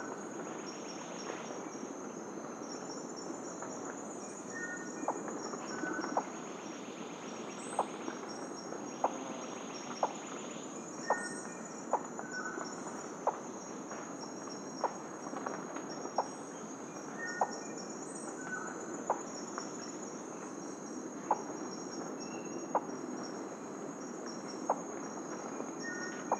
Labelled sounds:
Chestnut-breasted Malkoha (Phaenicophaeus curvirostris)